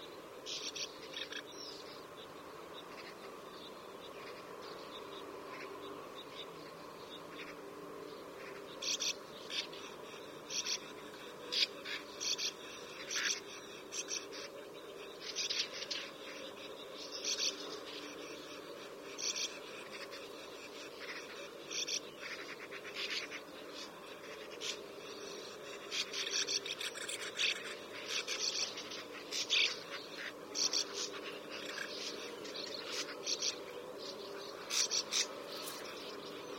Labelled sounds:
Sand Martin (Riparia riparia)